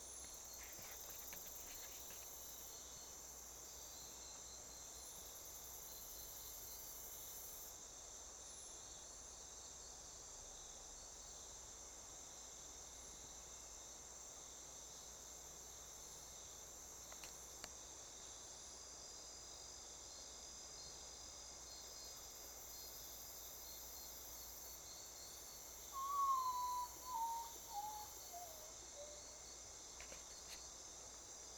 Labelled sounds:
Common Potoo (Nyctibius griseus)
- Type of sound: song